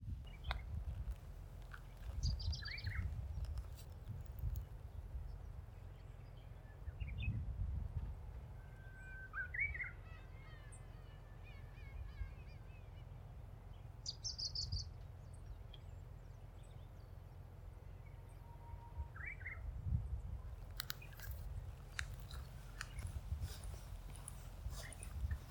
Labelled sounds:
Tickell's Leaf Warbler (Phylloscopus affinis)
- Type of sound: song
- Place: Hegura Island, Japan
- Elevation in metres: 10
- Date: 2023-04-29 07:00
- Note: Bird was seen feeding on small insects in bushes, sometimes sitting on top of the bush calling and singing